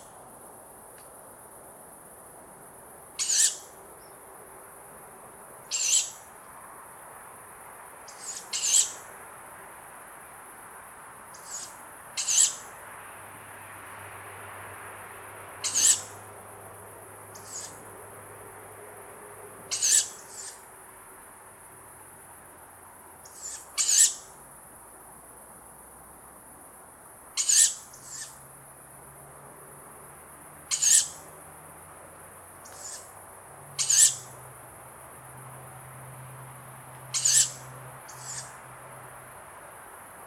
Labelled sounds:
Tawny Owl (Strix aluco)
- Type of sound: begging call